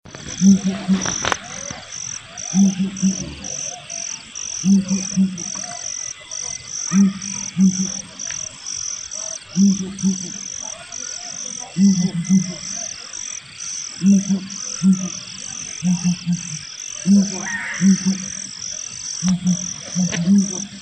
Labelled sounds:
Southern Ground Hornbill (Bucorvus leadbeateri)
- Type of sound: song
- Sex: male
- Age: adult
- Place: Mandegee farm, oloitoktok, Kenya
- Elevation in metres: 1500
- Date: 2022-04-22 18:32